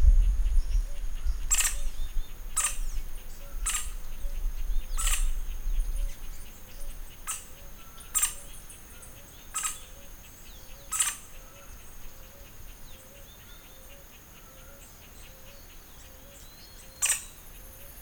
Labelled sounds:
Crimson-crested Woodpecker (Campephilus melanoleucos)
- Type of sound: song